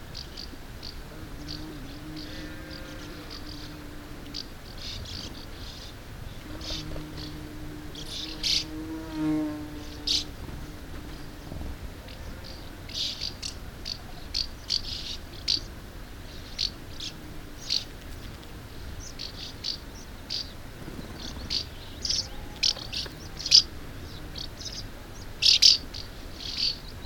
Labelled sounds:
Sand Martin (Riparia riparia)